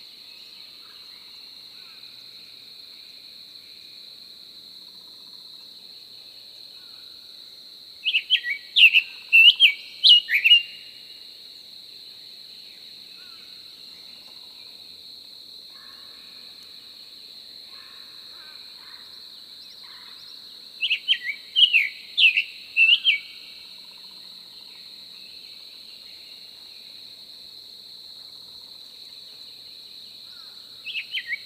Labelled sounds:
Summer Tanager (Piranga rubra)
- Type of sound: song